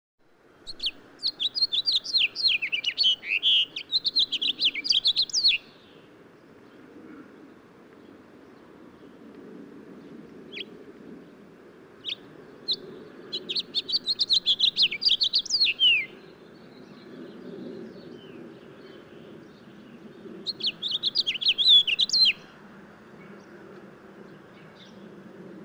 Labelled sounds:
House Finch (Haemorhous mexicanus)
- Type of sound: song
- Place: Vancouver, British Columbia, Canada
- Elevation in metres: 50
- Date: 2003-04-25 07:00